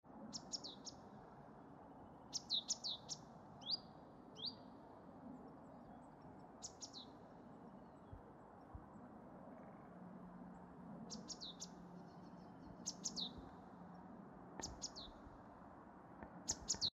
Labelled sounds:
Marsh Tit (Poecile palustris)
- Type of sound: call
- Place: Gmina Pszczyna (near Pszczyna), pszczyński, śląskie, Poland
- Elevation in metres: 240
- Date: 2016-01-15 08:30
- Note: Mayby some Paridae?